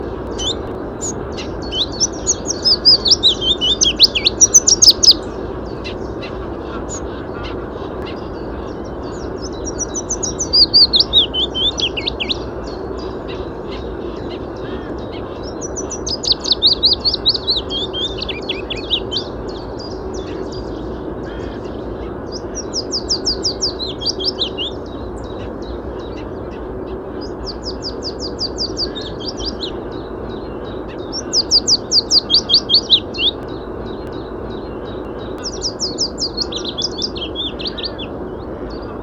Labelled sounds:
Willow Warbler (Phylloscopus trochilus)
- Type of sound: song
- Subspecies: trochilus
- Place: Lexmond, Vijfheerenlanden, Utrecht, Netherlands
- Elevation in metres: 0
- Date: 2022-04-11 08:30